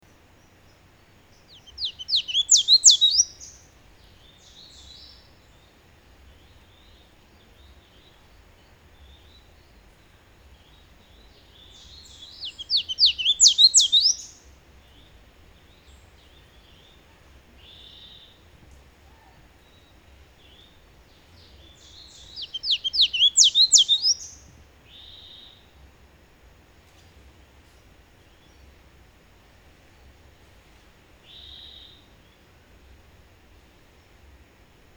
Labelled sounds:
Mangrove Warbler (Setophaga petechia)
- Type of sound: song
- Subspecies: xanthotera
- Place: Tarcoles River mouth, Costa Rica
- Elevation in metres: 0
- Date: 2011-02-20 12:40
- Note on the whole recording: natural song; 'Mangrove' Warbler